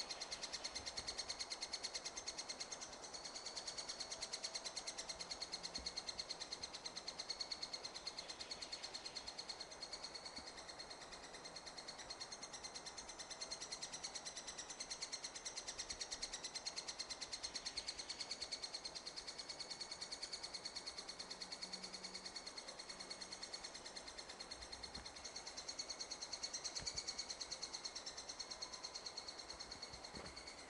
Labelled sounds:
Eurasian Three-toed Woodpecker (Picoides tridactylus)
- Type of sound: begging call